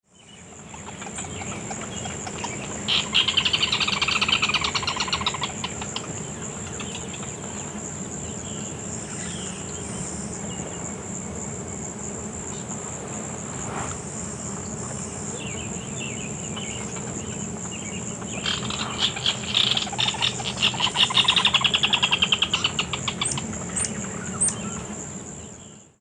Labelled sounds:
White-bellied Spinetail (Mazaria propinqua)
- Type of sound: call
- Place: Orellana: river island at Añangu, Ecuador
- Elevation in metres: 220
- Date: 1995-12-15 08:30